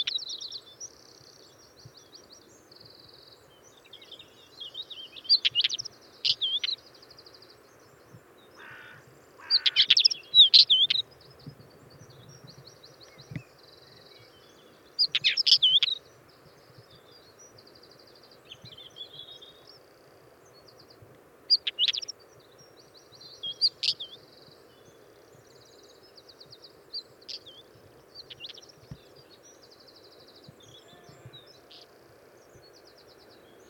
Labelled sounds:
Northern Wheatear (Oenanthe oenanthe)
- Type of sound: song